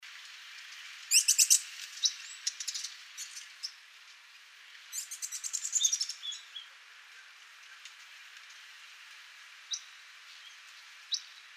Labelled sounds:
Violet-crowned Hummingbird (Leucolia violiceps)
- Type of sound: call, song
- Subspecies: ellioti
- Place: Alamos, Sonora, Mexico
- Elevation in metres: 300
- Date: 2014-12-22 14:00